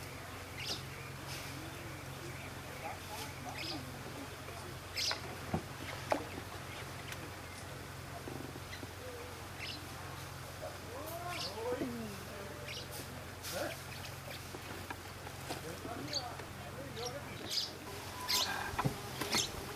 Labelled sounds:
Orange-fronted Yellow Finch (Sicalis columbiana)
- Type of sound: call
- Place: Condomínio Mansões do Araguaia - Nova Crixás, Goiás, Brazil
- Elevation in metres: 240
- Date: 2023-10-13 9:31